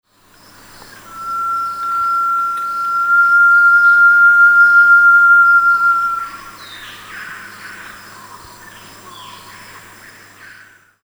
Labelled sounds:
Brazilian Tinamou (Crypturellus strigulosus)
- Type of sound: canto
- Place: Trilha Mata da Lagoa - Carajás, Parauapebas-PA, Pará, Brazil
- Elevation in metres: 680
- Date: 2017-05-15 16:50
- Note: habitat:Amazônia - Centro Xingu; recorder:Sony PCM-M10; microphone:Não; volume setting:8.; weather:Ensolarado